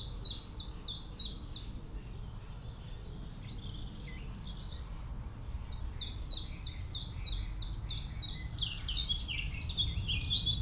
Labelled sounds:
Common Chiffchaff (Phylloscopus collybita)
- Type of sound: song